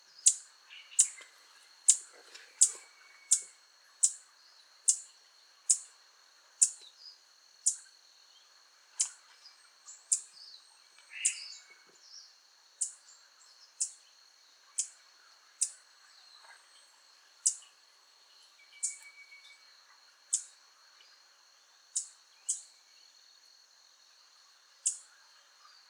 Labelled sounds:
Asian Stubtail (Urosphena squameiceps)
- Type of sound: call
- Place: Pak Sha O, Sai Kung District, New Territories, Hong Kong, China
- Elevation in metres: 70
- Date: 2019-01-05 08:00
- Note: Evergreen broadleaf secondary forest. Normalised, 10dB NR, 12dB HP 1kHz